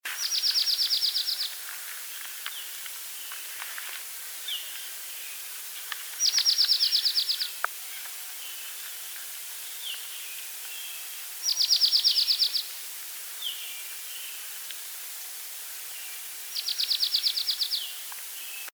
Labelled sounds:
Yellow-eyed Junco (Junco phaeonotus)
- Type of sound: song
- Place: Rustler Park, Chiricahua Mountains, Cochise County, Arizona, United States
- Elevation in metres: 2600
- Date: 1990-07-07
- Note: Natural song from a male (seen) in ponderosa pine-fir forest